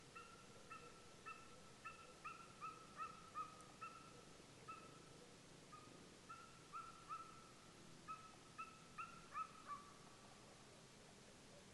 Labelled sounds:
Golden Eagle (Aquila chrysaetos)
- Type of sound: begging call, more or less switching three times from begging calls to assumed contact calls
- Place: Lycksele Municipality, Västerbottens län, Sweden
- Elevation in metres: 220
- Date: 2022-03-12 15:30